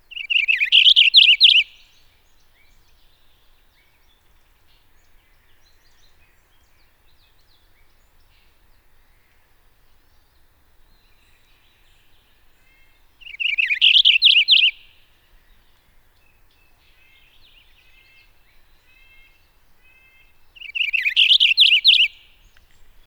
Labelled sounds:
Purple Finch (Haemorhous purpureus)
- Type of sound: song